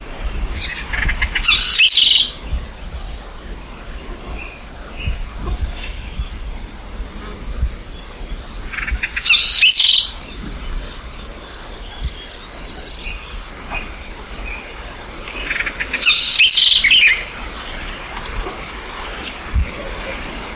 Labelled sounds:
House Wren (Troglodytes aedon)
- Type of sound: call
- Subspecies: musculus
- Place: Morro Vermelho, Nísia Floresta, Rio Grande do Norte, Brazil
- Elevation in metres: 70
- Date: 2004-11-17 05:00